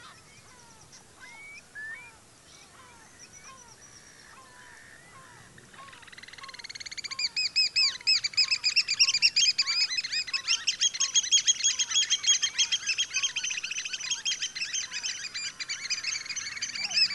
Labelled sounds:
Eurasian Oystercatcher (Haematopus ostralegus)
- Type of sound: flight call
- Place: Ballycotton, County Cork, Ireland
- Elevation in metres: 0
- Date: 2022-07-26 07:00